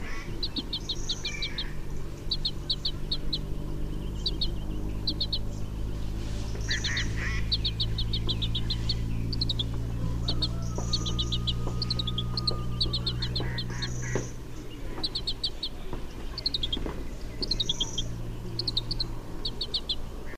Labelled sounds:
Yellow-breasted Greenfinch (Chloris spinoides)